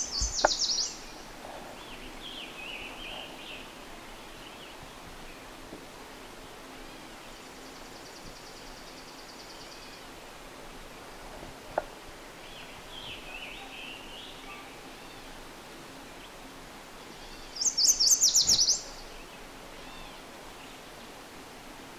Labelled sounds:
American Yellow Warbler (Setophaga aestiva)
- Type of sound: song